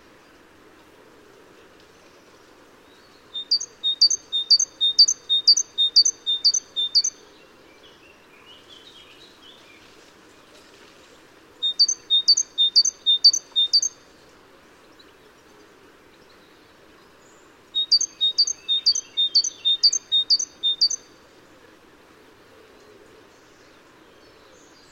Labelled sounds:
Great Tit (Parus major)
- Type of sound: song